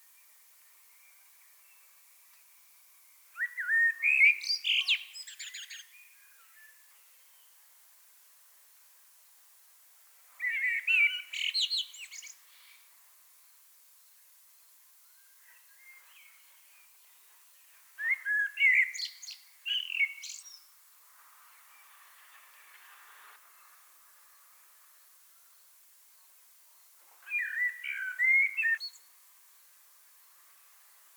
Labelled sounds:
Common Blackbird (Turdus merula)
- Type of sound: song